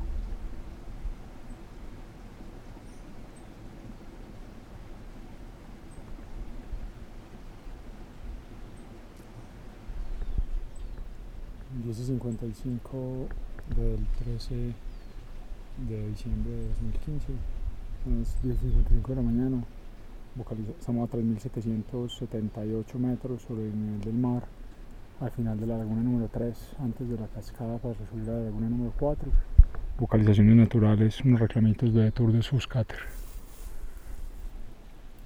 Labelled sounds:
Great Thrush (Turdus fuscater)
- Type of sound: call